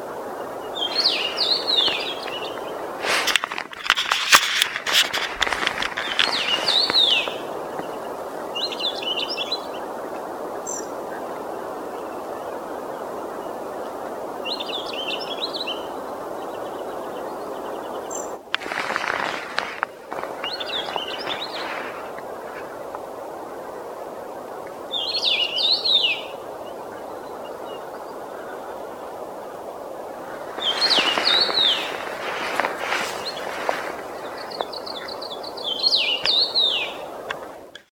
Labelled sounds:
Common Rosefinch (Carpodacus erythrinus)
- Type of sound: song